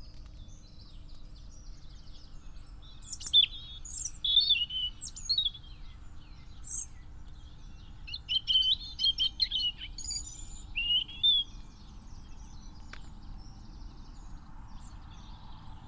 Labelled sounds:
European Robin (Erithacus rubecula)
- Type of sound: song